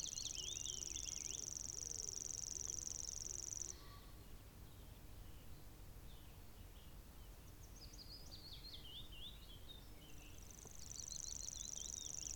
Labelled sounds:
Common Grasshopper Warbler (Locustella naevia)
- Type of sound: song